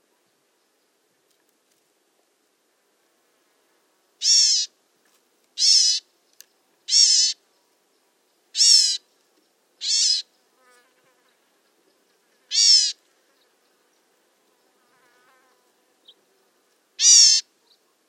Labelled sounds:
Black-capped Gnatcatcher (Polioptila nigriceps)
- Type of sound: call